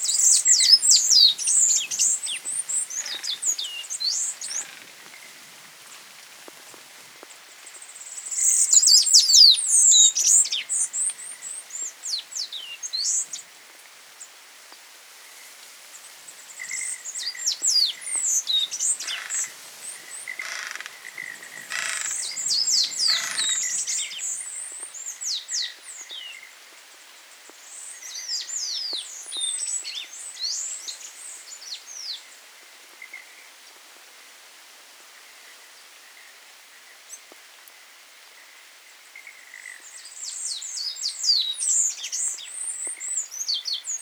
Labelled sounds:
Pale-naped Brushfinch (Atlapetes pallidinucha)
- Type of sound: call